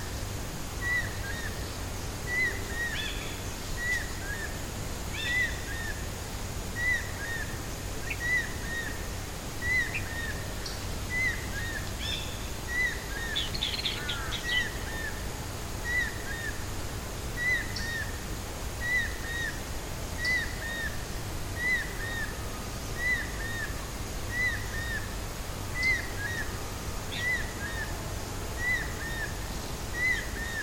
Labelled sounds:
Stork-billed Kingfisher (Pelargopsis capensis)